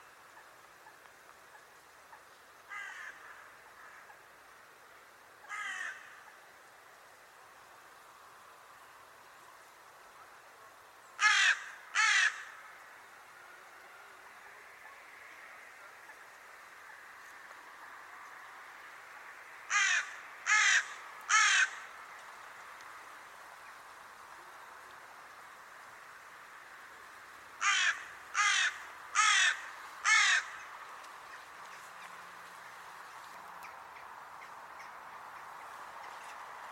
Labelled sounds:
Carrion Crow (Corvus corone)
- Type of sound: call
- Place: Genneper Parken, Eindhoven, Noord-Brabant, Netherlands
- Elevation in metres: 20
- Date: 2021-09-22 10:07